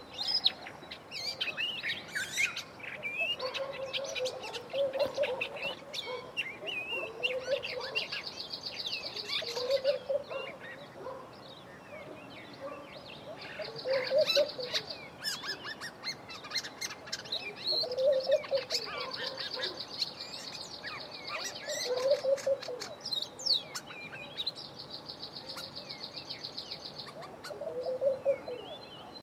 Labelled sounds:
Icterine Warbler (Hippolais icterina)
- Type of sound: song